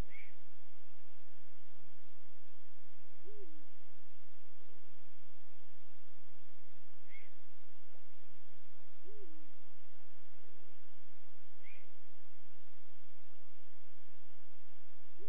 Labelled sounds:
Eurasian Eagle-Owl (Bubo bubo)